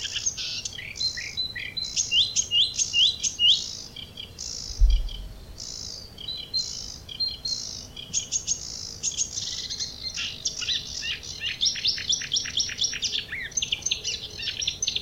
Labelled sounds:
Marsh Warbler (Acrocephalus palustris)
- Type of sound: song